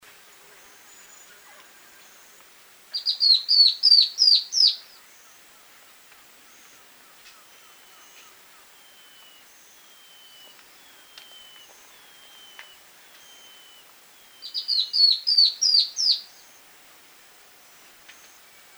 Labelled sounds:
Black-throated Antbird (Myrmophylax atrothorax)
- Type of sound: song
- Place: São Gabriel da Cachoeira, Amazonas, Brazil
- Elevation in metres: 70
- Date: 1998-12-20 07:40
- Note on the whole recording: left bank of rio Negro - in low bushy scrub on white sand